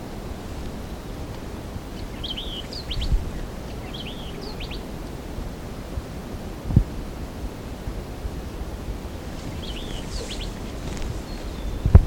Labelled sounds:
White-eyed Vireo (Vireo griseus)
- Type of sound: song